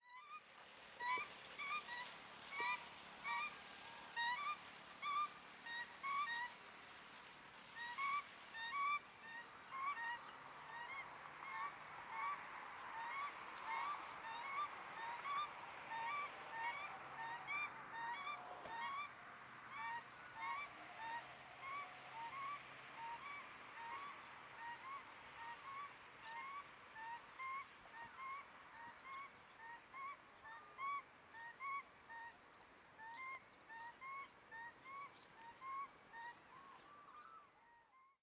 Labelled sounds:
Siberian Crane (Leucogeranus leucogeranus)
- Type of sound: flight call
- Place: Jiujiang Shi, Jiangxi Sheng, China
- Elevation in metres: 10
- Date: 2017-12-27 08:00